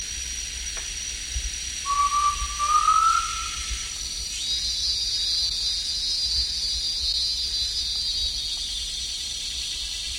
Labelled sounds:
Bornean Peacock-Pheasant (Polyplectron schleiermacheri)
- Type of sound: song
- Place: Sungai Wain Protection Forest, East Kalimantan, Borneo, Indonesia
- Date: 2001-12-18
- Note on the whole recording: Previously published on AVoCet as AV5525. Certainty: 100%. ID determined by: not specifically indicated; matches XC cuts. GPS: xeno-canto